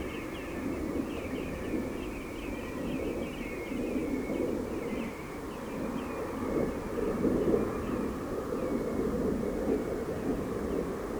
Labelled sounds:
Common Redshank (Tringa totanus)
- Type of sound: nocturnal flight call